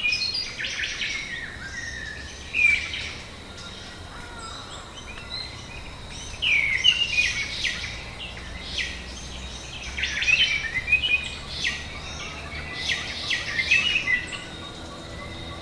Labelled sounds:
Spotted Ground Thrush (Geokichla guttata)
- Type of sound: song